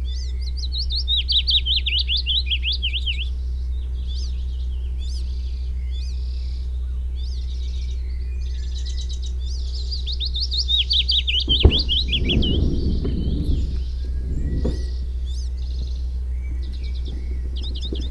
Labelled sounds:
Willow Warbler (Phylloscopus trochilus)
- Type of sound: song